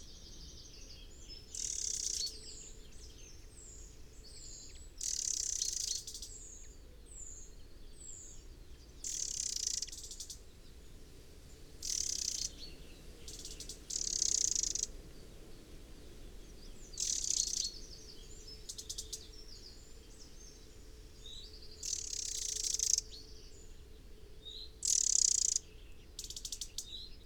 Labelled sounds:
Eurasian Wren (Troglodytes troglodytes)
- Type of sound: call